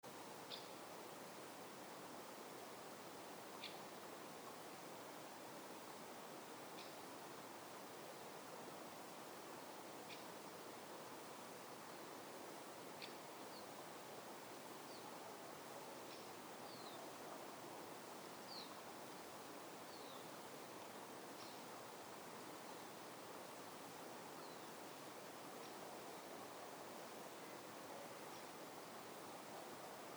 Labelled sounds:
Great Spotted Woodpecker (Dendrocopos major)
- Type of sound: alarm call
- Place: Bobingen / Schwettinger -in Bayern, Germany
- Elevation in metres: 516
- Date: 2018-11-10